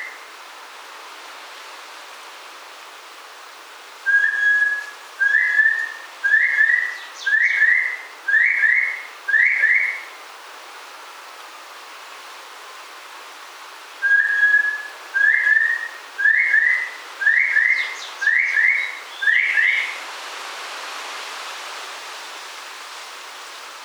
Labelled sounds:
Rufous-throated Partridge (Arborophila rufogularis)
- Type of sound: song